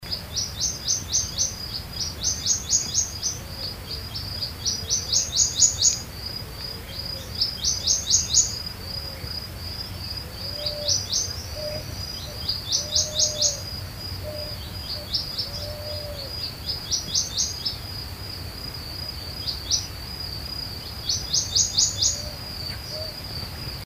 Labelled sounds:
Plain Xenops (Xenops minutus)
- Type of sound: song
- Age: adult
- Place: Península de Andresito, departamento General Manuel Belgrano, Misiones, Argentina
- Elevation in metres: 240
- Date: 2022-09-05 17:00